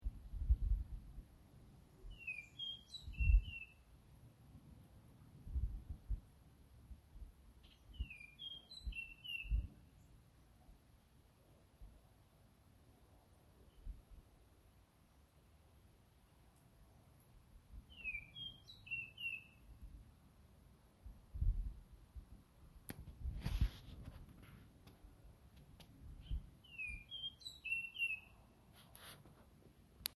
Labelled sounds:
Baltimore Oriole (Icterus galbula)
- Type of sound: song
- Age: adult
- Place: Catoctin (near Leesburg), Loudoun County, Virginia, United States
- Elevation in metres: 100
- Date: 2020-05-22 10:30
- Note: Bird was seen and my recollection is that it was male (plumage), but it was a year ago. Bird was at a forest edge at mid-canopy (easily viewed from below the tree). Recording was modified to remove dead space at the start of the recording. Recording was made with a Samsung Galaxy and converted to MP3 using itunes. Song begins at :02 and repeats 4 times. Recording date was last year (2020) and was heard throughout the summer on and off. I have heard this same song this year, earlier in May. Most recently late May 2021 I've heard single note calls which to my ear appear to also be an oriole